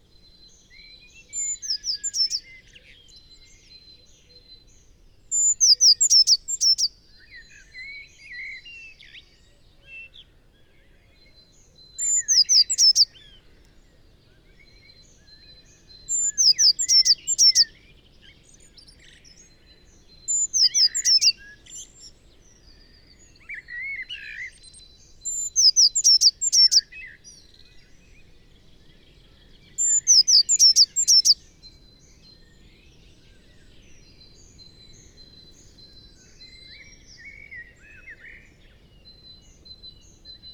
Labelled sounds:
Eurasian Blue Tit (Cyanistes caeruleus)
- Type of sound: song